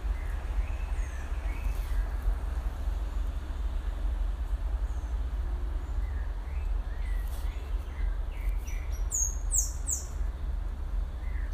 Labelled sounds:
Saffron-billed Sparrow (Arremon flavirostris)
- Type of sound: song
- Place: Puerto Iguazú, Iguazú, Misiónes, Argentina
- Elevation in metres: 240
- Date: 2016-10-14 13:00